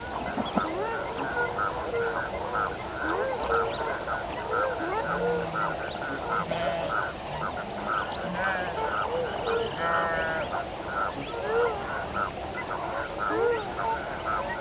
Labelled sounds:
Blue Korhaan (Eupodotis caerulescens)
- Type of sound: call
- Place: Emthanjeni Local Municipality, Bo-Karoo, Northern Cape, South Africa
- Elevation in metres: 1300
- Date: 2020-10-15 05:30
- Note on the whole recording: Sheep calling in background during recording